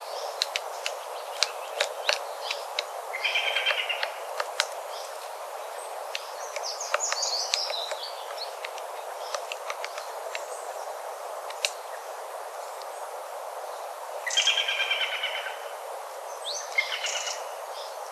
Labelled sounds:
Grey-headed Woodpecker (Picus canus)
- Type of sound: call
- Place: Augsburg - Siebentischwald -Nähe Lech km 54, 0, Germany
- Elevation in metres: 501
- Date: 2011-07-21 09:00
- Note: In mixed forest ...( 'pecking' and 'call' were 2 birds 18 m cloth nearby)